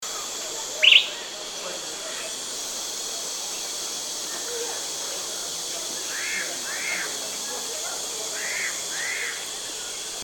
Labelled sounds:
Sombre Greenbul (Andropadus importunus)
- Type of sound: call
- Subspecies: hypoxanthus
- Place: Mvuu, Liwonde, Malawi
- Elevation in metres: 480
- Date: 2015-12-09 07:01